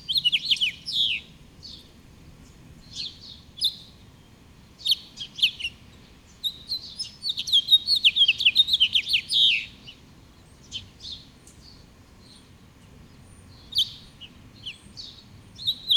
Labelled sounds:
House Finch (Haemorhous mexicanus)
- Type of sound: song